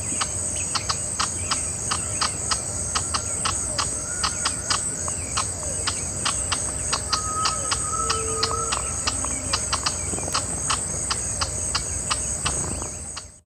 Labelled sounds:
Lesser Hornero (Furnarius minor)
- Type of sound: alarm call